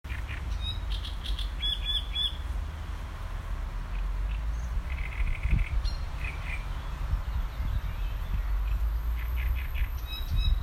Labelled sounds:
Great Reed Warbler (Acrocephalus arundinaceus)
- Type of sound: song
- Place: Silkeborg Langsoe, Silkeborg Municipality, Central Denmark Region, Denmark
- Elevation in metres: 20
- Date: 2019-06-06 12:30
- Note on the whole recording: 3-week stationary bird heard, seen and photographed by quite a few birders. Stayed in the same few square meters of reeds during that time. The recording was a bit disturbed by a nearby road and wind